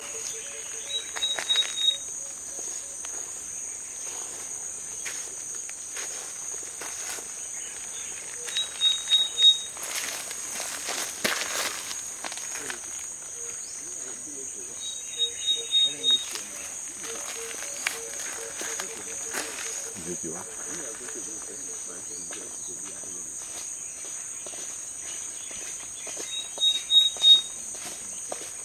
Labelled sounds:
Red-cheeked Wattle-eye (Platysteira blissetti)
- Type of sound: song
- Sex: male
- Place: Track E of Gyankobo, Twifo, Central., Ghana
- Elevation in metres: 140
- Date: 2017-11-25 07:34